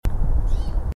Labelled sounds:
Brambling (Fringilla montifringilla)
- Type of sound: call
- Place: Mill Road (near Salhouse), Norfolk, England, United Kingdom
- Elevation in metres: 20
- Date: 2008-12-08 10:00